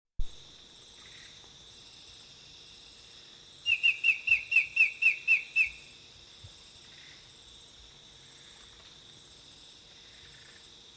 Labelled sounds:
Black-headed Antbird (Percnostola rufifrons)
- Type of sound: song
- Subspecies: jensoni
- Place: nr Explornapo Lodge, Napo River, Peru
- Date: 2006-02-19